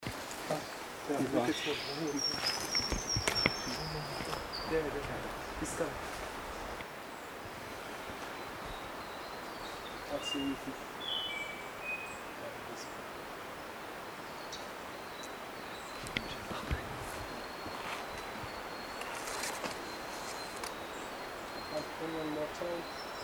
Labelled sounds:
Garnet Robin (Eugerygone rubra)
- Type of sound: song
- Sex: male
- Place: nr German Camp, Syoubri, Arfak Mountains, Indonesia
- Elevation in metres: 2000
- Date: 2018-11-20 09:19